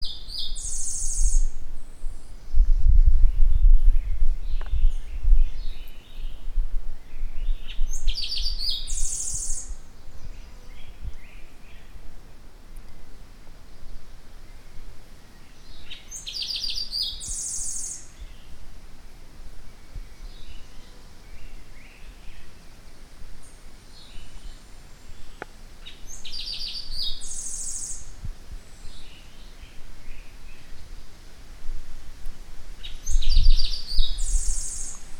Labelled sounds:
Collared Towhee (Pipilo ocai)
- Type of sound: song
- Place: Omiltemi, Guerrero, Mexico
- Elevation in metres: 2500
- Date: 2013-05-13 10:00